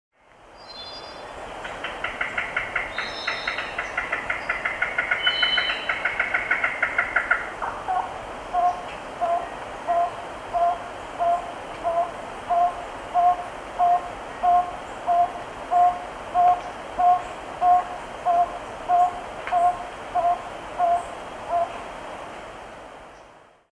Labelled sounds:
Toucan Barbet (Semnornis ramphastinus)
- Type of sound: call, song
- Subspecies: ramphastinus
- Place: Pichincha: 1-4 km SSW of Tandayapa, Ecuador
- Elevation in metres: 2000